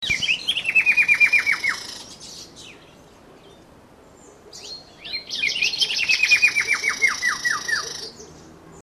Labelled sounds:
Abyssinian Catbird (Sylvia galinieri)
- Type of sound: song
- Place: Addis Ababa, Ethiopia
- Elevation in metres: 2531
- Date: 2010-02-21